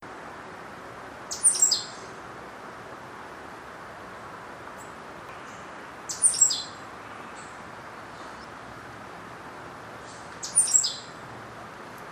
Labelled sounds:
Sooty Grassquit (Asemospiza fuliginosa)
- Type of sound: song
- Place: Balneário Camboriú, Balneário Camboriú, Santa Catarina, Brazil
- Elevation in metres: 70
- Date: 2014-08-21 10:00